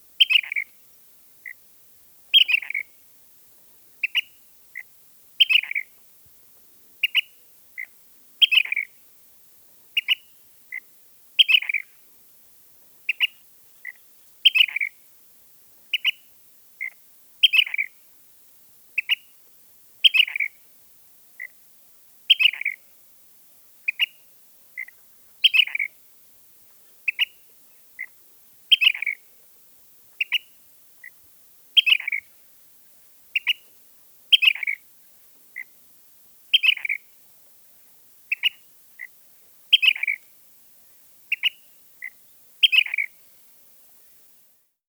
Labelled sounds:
Ash-throated Flycatcher (Myiarchus cinerascens)
- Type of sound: dawn song